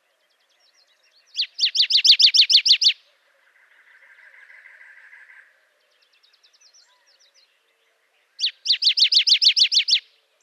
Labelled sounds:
Canyon Towhee (Melozone fusca)
- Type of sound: song